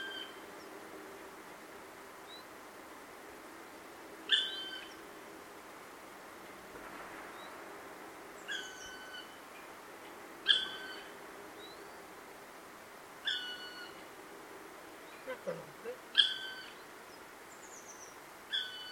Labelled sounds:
Black Woodpecker (Dryocopus martius)
- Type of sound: song